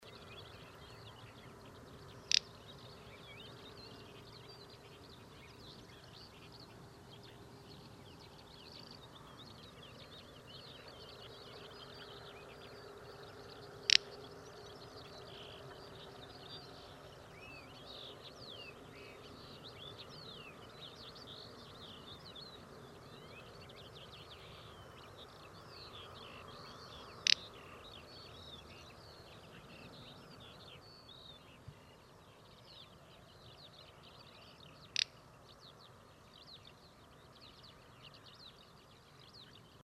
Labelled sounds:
Little Bustard (Tetrax tetrax)
- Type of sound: song
- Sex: male
- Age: adult
- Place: Alfés, el Segrià, Catalunya, Spain
- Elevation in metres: 220
- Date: 2023-04-07 08:00